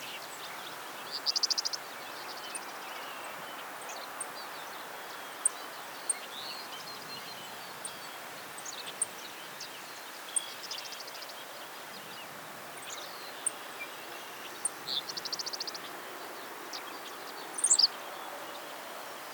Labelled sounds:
Henslow's Sparrow (Centronyx henslowii)